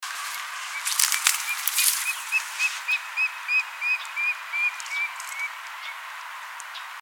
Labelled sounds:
Senegal Thick-knee (Burhinus senegalensis)
- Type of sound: call
- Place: Gurage, Southern Nations, Nationalities, and People's Region, Ethiopia
- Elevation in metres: 1100
- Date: 2015-01-23 12:45
- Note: One of two birds calling from a river bank